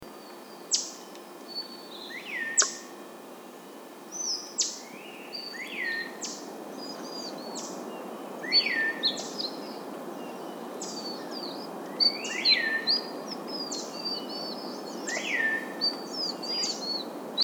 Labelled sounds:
Scaly-breasted Cupwing (Pnoepyga albiventer)
- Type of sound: call
- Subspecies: albiventer
- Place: Mishmi Hills nr Muyudia Pass, Arunachal Pradesh, India
- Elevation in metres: 2650
- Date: 2013-04-08 11:16